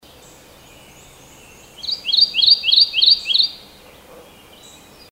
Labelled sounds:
Kentucky Warbler (Geothlypis formosa)
- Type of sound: song
- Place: Cross Mountain, Norris, Tenessee, United States
- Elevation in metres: 800
- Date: 2013-05-22 09:00